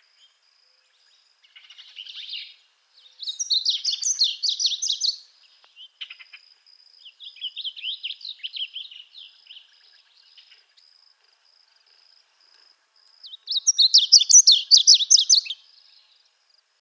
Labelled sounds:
Varied Bunting (Passerina versicolor)
- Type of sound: song